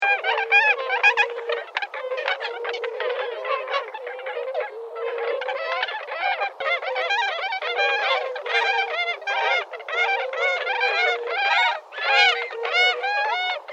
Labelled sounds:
Tundra Swan (Cygnus columbianus)
- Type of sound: call
- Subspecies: bewickii
- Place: Vughtse Gement, Noord-Brabant, Netherlands
- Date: 2006-12-27 09:50
- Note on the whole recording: Group of some 100 birds